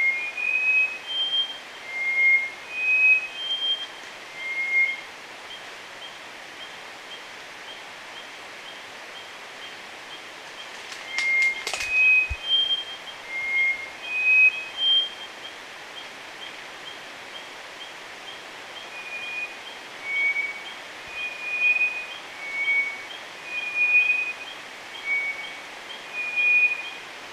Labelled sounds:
Chestnut-breasted Wren (Cyphorhinus thoracicus)
- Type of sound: song